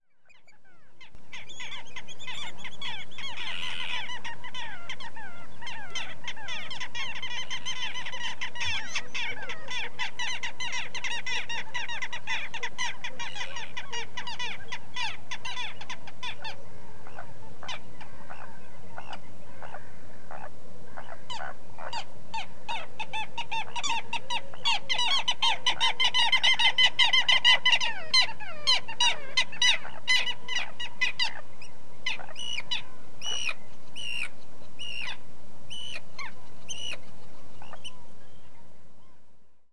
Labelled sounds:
Little Gull (Hydrocoloeus minutus)
- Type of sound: call
- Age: adult
- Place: Hällögern; Västerbotten, Sweden
- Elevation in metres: 0
- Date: 2021-07-04 22:30
- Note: Passive recording with Audiomoth 1.0